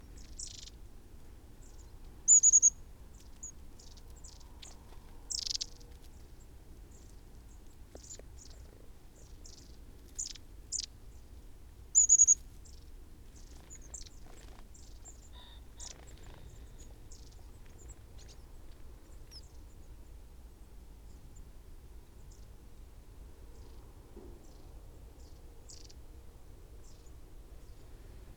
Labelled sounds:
Long-tailed Tit (Aegithalos caudatus)
- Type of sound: call
- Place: Ryedale District (near West Lutton), North Yorkshire, England, United Kingdom
- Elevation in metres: 100
- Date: 2015-10-13 08:10